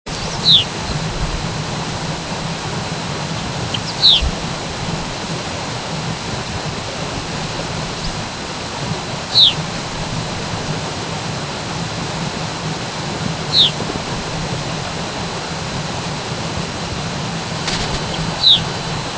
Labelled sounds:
Nilgiri Pipit (Anthus nilghiriensis)
- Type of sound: call
- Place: Munnar, Kerala, India
- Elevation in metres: 1500
- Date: 2012-12-08 17:25